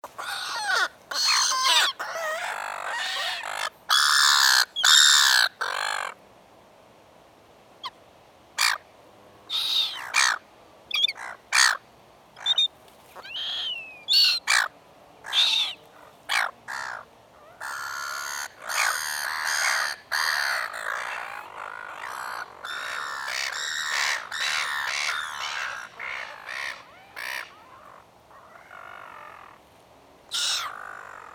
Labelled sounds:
Silver Gull (Chroicocephalus novaehollandiae)
- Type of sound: call
- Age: adult, juvenile
- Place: Latrobe, Latrobe Council, Tasmania, Australia
- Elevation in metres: 0
- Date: 2020-06-09 14:30
- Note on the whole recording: Flock comprising of at least 7 adults and 10 young birds calling